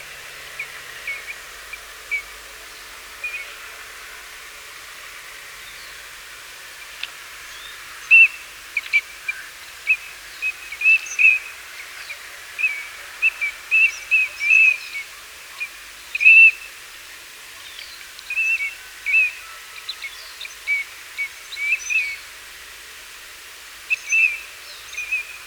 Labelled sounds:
Eurasian Teal (Anas crecca)
- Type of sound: song